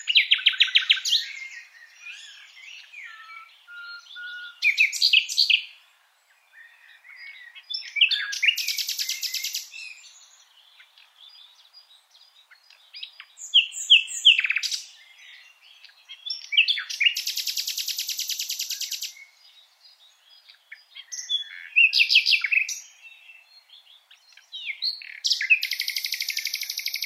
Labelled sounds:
Common Nightingale (Luscinia megarhynchos)
- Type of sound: song